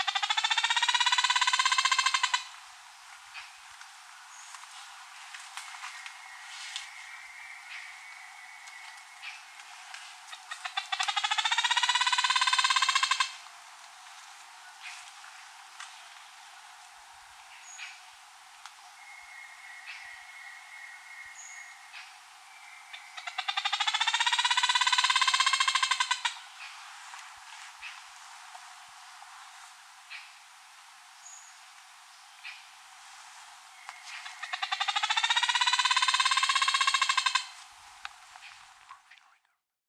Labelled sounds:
Peruvian Recurvebill (Syndactyla ucayalae)
- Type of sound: song